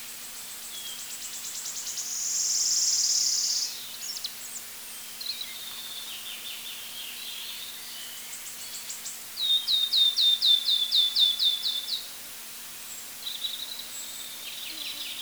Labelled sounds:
Wood Warbler (Phylloscopus sibilatrix)
- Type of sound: alternate song and song